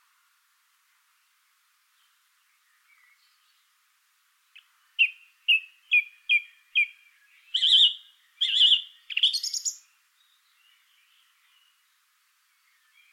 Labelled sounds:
Song Thrush (Turdus philomelos)
- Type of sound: song